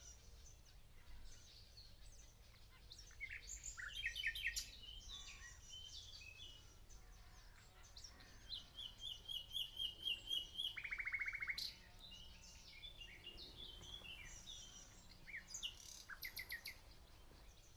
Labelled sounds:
Common Nightingale (Luscinia megarhynchos)
- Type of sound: song